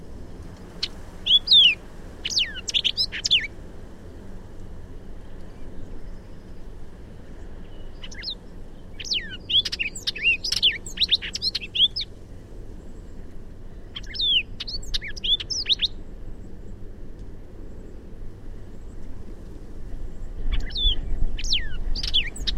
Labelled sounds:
Hooded Oriole (Icterus cucullatus)
- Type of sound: call, song
- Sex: male
- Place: General Bravo, Nuevo León, Mexico
- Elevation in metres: 260
- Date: 2017-05-14 08:00
- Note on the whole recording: wildtronics mono amplified Tascam DR05, audacity amplified Second year bird, still in yellow plumage